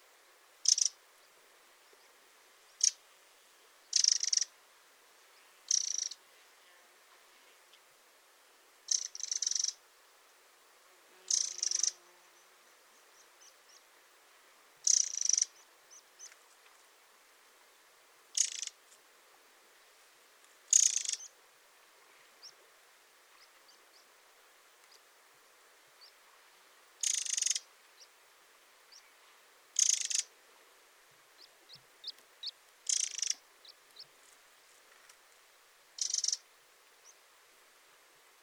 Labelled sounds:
Eurasian Wren (Troglodytes troglodytes)
- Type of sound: call